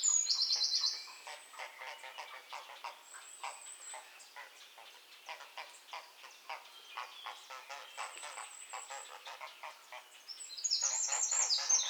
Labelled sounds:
Grey Heron (Ardea cinerea)